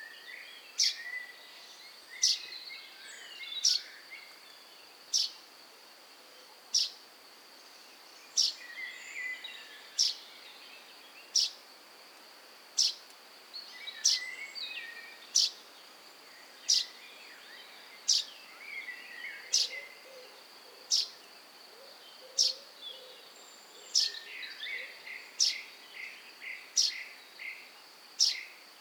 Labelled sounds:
Common Chaffinch (Fringilla coelebs)
- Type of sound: begging call